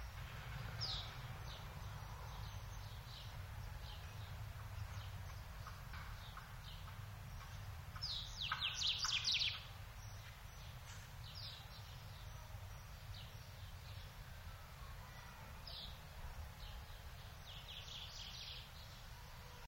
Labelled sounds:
House Bunting (Emberiza sahari)
- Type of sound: song